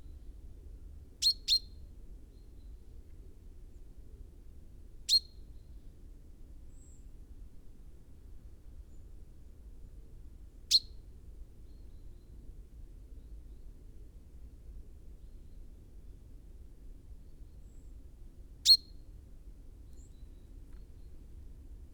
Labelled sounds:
Common Chaffinch (Fringilla coelebs)
- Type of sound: call